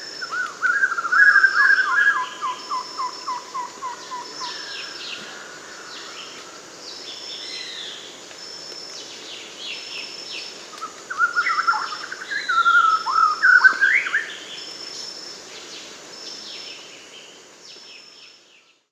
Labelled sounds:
Diard's Trogon (Harpactes diardii)
- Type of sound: song